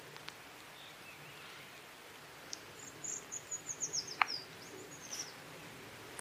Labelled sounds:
Eurasian Treecreeper (Certhia familiaris)
- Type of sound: song
- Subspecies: macrodactyla
- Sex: male
- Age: adult
- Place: Urdos, Pyrénées-Atlantiques, Nouvelle-Aquitaine, France
- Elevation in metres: 1600
- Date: 2019-03-03 12:00